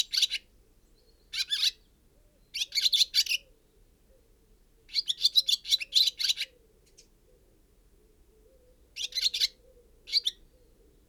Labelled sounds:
Barn Swallow (Hirundo rustica)
- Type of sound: song
- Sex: male
- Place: Ryedale District (near Helperthorpe), North Yorkshire, England, United Kingdom
- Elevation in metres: 80
- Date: 2011-08-08 08:15
- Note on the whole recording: Barn swallow ... unfiltered ... parabolic reflector